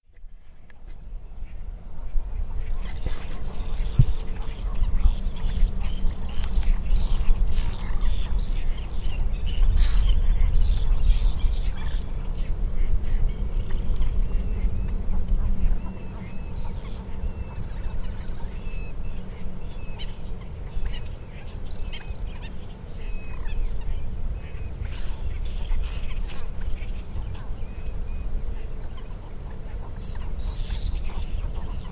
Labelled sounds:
Whiskered Tern (Chlidonias hybrida)
- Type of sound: flight call
- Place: Al Wathba Wetland Reserve, United Arab Emirates
- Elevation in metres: 20
- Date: 2014-11-05 18:00